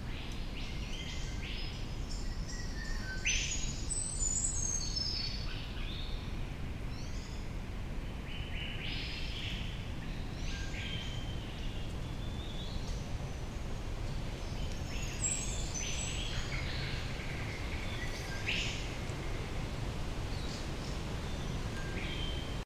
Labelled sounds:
Grey Fantail (Rhipidura albiscapa)
- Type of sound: song